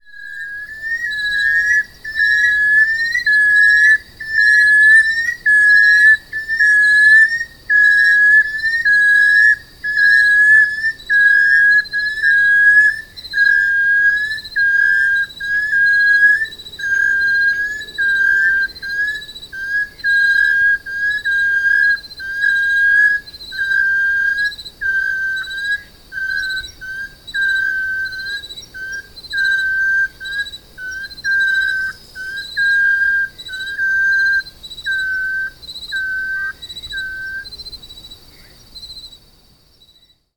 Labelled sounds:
Uniform Crake (Amaurolimnas concolor)
- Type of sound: song
- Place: Reserva Ecológica de Guapi Açu (REGUA), RJ, Brazil
- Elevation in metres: 30
- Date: 2012-09-15 18:00
- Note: The day of the month and the time of day are approximate. Group calling near the wetlands